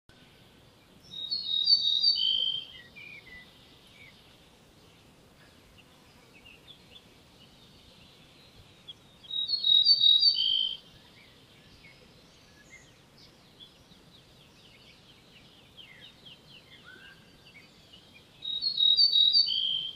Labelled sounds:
Ortolan Bunting (Emberiza hortulana)
- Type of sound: song
- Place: Dahme-Spreewald (near Heidesee), Brandenburg, Germany
- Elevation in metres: 50
- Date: 2018-06-04 09:07